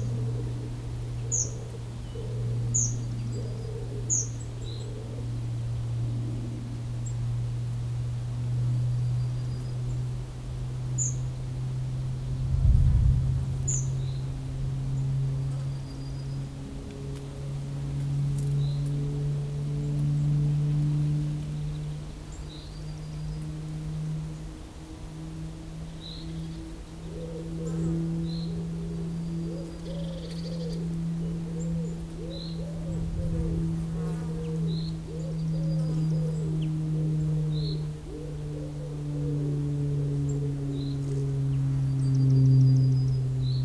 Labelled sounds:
Spotted Flycatcher (Muscicapa striata)
- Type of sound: begging call